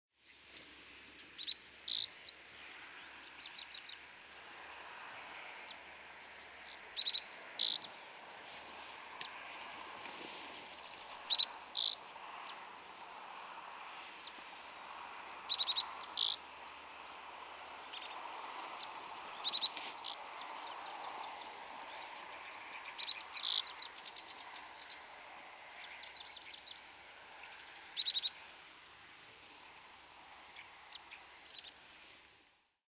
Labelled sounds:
Brown Accentor (Prunella fulvescens)
- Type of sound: song
- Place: Mountains SW of Koko Nor, Qinghai, China
- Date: 2019-07-10 07:30